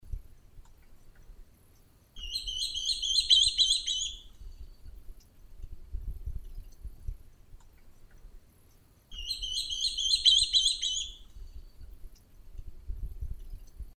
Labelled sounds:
Swallow-tailed Kite (Elanoides forficatus)
- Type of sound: flight call
- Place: Florencia, Caquetá, Colombia
- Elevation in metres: 750
- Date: 2020-06-16 12:00
- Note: grupos 25 sobrevolando